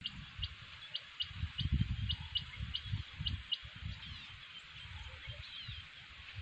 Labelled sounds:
Harlequin Quail (Coturnix delegorguei)
- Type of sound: call
- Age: adult
- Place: Mandegee farm, oloitoktok, Kenya
- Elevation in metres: 1500
- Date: 2021-12-12 9:29
- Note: in grasslands